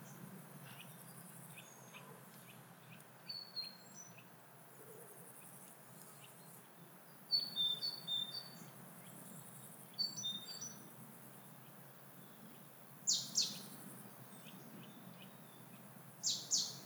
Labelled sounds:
Great Tit (Parus major)
- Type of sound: call